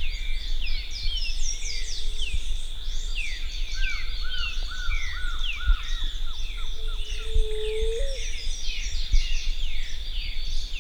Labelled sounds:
White-tipped Dove (Leptotila verreauxi)
- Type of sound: song